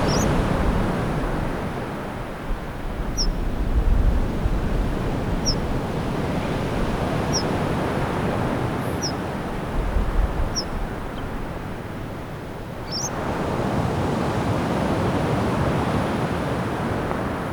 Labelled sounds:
White Wagtail (Motacilla alba)